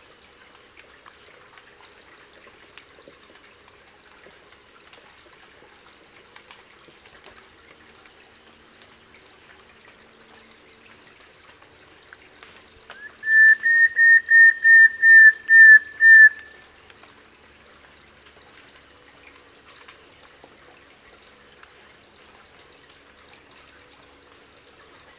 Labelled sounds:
Streak-chested Antpitta (Hylopezus perspicillatus)
- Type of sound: song